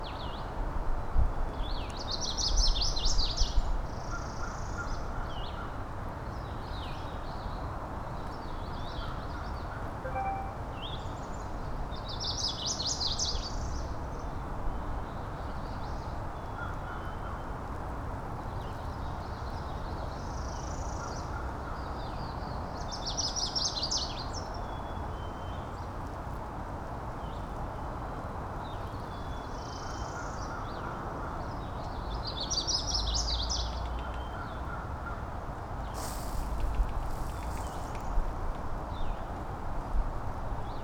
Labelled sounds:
Chestnut-sided Warbler (Setophaga pensylvanica)
- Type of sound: song
- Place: Halifax, Halifax Regional Municipality, Nova Scotia, Canada
- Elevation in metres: 60
- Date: 2015-05-24 07:00
- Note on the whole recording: Chestnut-sided Warbler spontaneous singing